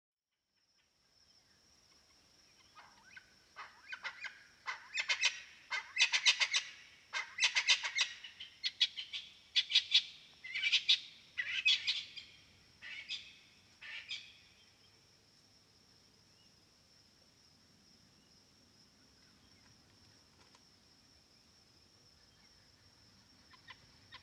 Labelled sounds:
Natal Spurfowl (Pternistis natalensis)
- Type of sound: song
- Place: Manyeleti Game Reserve, South Africa
- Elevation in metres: 360
- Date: 2023-08-30 06:00